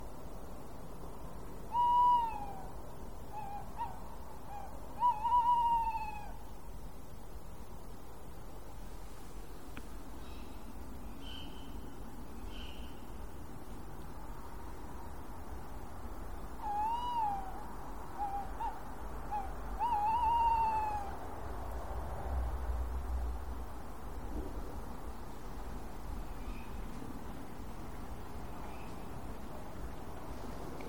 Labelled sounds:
Tawny Owl (Strix aluco)
- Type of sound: call
- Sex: female, male
- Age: adult
- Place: Home, Highland Council, Scotland, United Kingdom
- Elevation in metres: 70
- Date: 2022-08-22 00:00
- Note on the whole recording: A pair communicating with the male closer to the house than the female